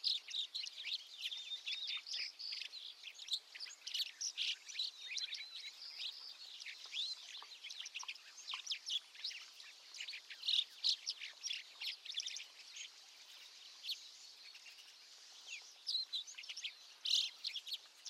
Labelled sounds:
Vesper Sparrow (Pooecetes gramineus)
- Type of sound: song, subsong, subdued chatter song or subsong
- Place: Portal, Arizona, United States
- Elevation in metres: 1400
- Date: 2011-03-10 12:33